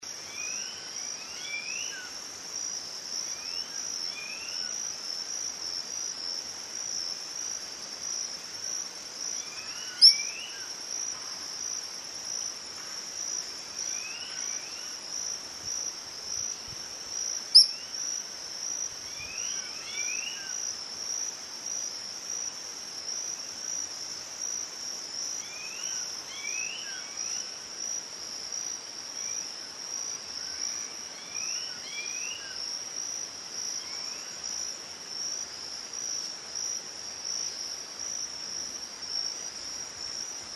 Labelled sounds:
Ecuadorian Thrush (Turdus maculirostris)
- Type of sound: call
- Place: Carretera Limón - La Victoria, Macará, Loja, Ecuador
- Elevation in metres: 950
- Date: 2011-11-18 06:30